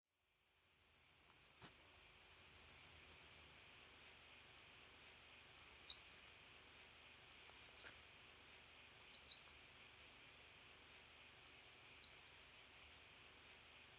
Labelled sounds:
Spotted Flycatcher (Muscicapa striata)
- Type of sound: call
- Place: Ditiki Attiki (near Psatha), Attica, Attica, Greece
- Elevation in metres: 0
- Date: 2017-08-12 08:09